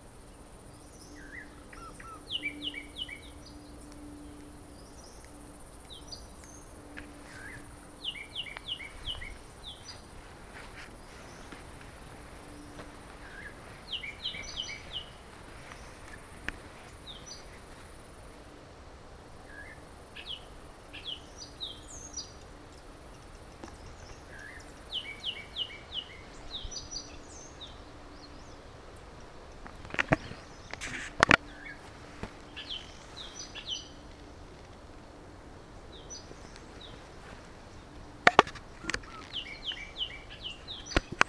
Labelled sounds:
Blue-and-white Mockingbird (Melanotis hypoleucus)
- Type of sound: song